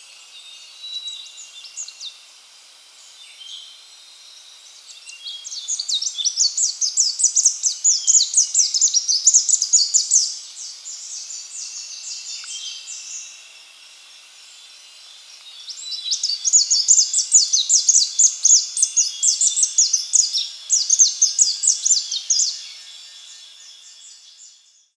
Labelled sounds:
Warbling White-eye (Zosterops japonicus)
- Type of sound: song